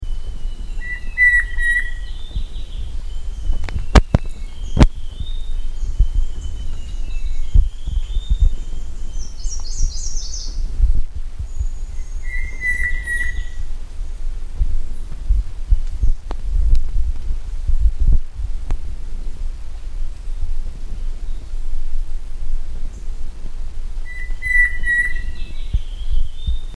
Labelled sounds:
Yellow-breasted Antpitta (Grallaria flavotincta)
- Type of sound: song
- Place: Ecuador Mindo, Pichincha, Ecuador
- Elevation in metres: 1800
- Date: 2003-12-09 8:10